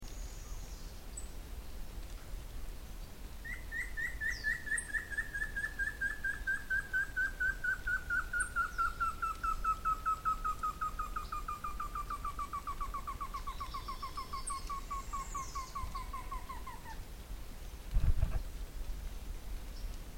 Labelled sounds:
Slaty Bristlefront (Merulaxis ater)
- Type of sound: song
- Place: Gleba maior Reserva Biológica Estadual do Sassafrás, Doutor Pedrinho, Santa Catarina, Brazil
- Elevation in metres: 920
- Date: 2008-09-12
- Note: see remarks on XC18178